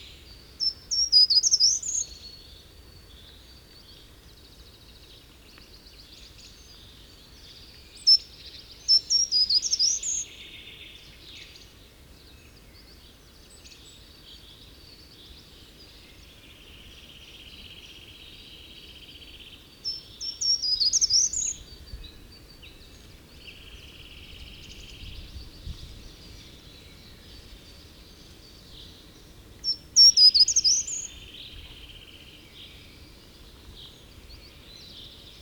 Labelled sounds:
Short-toed Treecreeper (Certhia brachydactyla)
- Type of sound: song